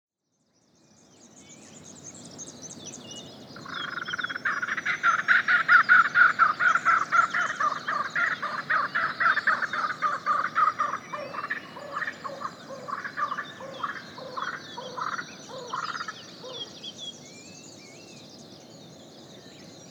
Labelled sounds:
Laughing Kookaburra (Dacelo novaeguineae)
- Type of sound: call, song
- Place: Ansons Bay, Break O'Day Council, Tasmania, Australia
- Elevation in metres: 150
- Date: 2020-11-22 07:30